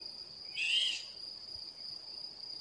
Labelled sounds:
Eurasian Golden Oriole (Oriolus oriolus)
- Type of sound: call
- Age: adult
- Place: Kupina, Općina Oprisavci, Brodsko-posavska županija, Croatia
- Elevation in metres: 80
- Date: 2020-04-30 08:00